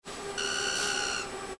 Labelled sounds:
Northern Bentbill (Oncostoma cinereigulare)
- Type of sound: call
- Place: Reserva de Vida Silvestre El Armado, Olancho, Honduras
- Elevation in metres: 1900
- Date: 2013-05-08 14:00